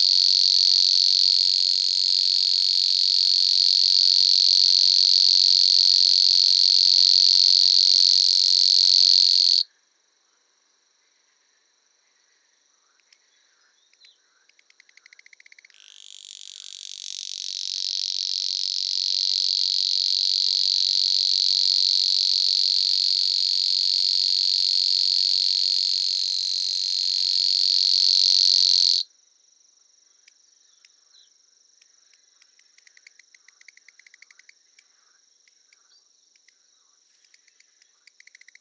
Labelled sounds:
Savi's Warbler (Locustella luscinioides)